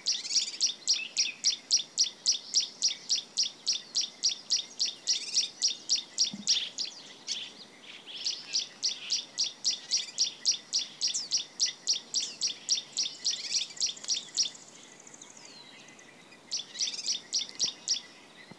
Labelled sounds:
Tawny-flanked Prinia (Prinia subflava)
- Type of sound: call